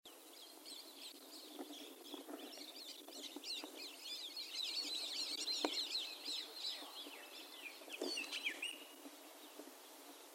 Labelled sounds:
Biscutate Swift (Streptoprocne biscutata)
- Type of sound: call
- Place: Vila Velha State Park, Paraná state, Brazil
- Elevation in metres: 815
- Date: 2006-11-05 18:20
- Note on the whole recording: Calls from several individuals as they flew around colony shared with S. zonaris in sandstone crags at edge of campo habitat. Very windy. Calls given in social flights, most vocalizations given in mass chases (some S. zonaris occasionally mixed in with these groups)